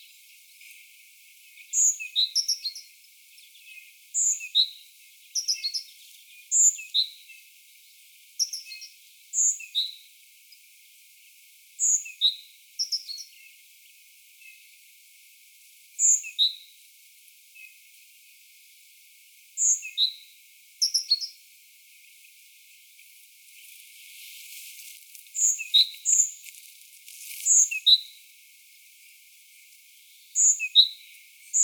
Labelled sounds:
Great Tit (Parus major)
- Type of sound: call